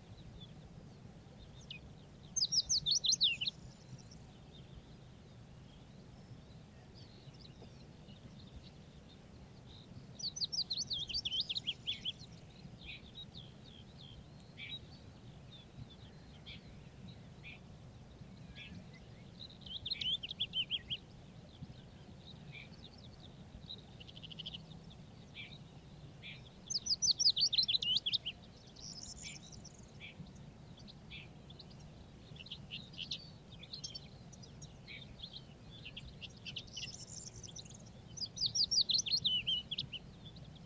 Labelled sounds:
Whinchat (Saxicola rubetra)
- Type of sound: imitation, song, imitation, unusual song
- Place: Dahme-Spreewald (near Heidesee), Brandenburg, Germany
- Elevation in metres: 40
- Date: 2016-06-09 05:05